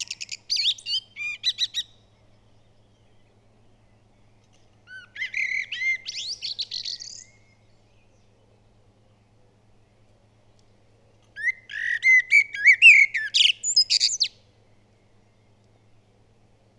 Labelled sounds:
Common Blackbird (Turdus merula)
- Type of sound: song